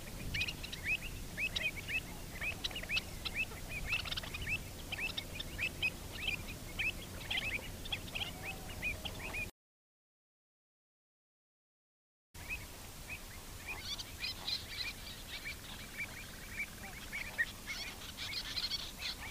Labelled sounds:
Little Tern (Sternula albifrons)